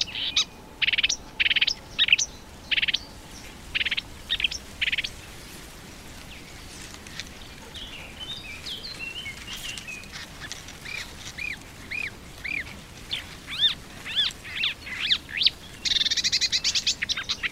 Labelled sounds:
Marsh Warbler (Acrocephalus palustris)
- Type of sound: song